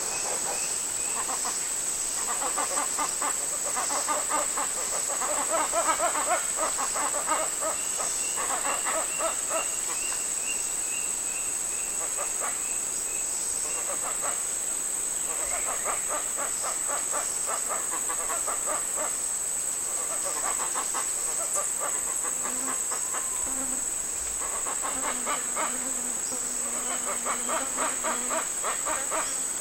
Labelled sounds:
Blyth's Hornbill (Rhyticeros plicatus)
- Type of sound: call
- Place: Weda, Central Halmahera, North Maluku, Indonesia
- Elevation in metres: 80
- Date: 2014-09-22 15:00